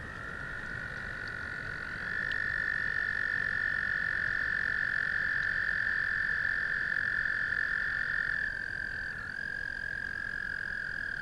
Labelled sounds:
American Toad (Anaxyrus americanus)
- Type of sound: advertisement call